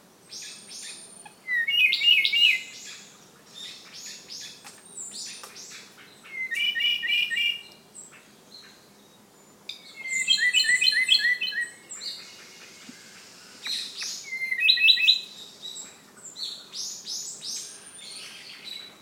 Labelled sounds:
Ryukyu Robin (Larvivora komadori)
- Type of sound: song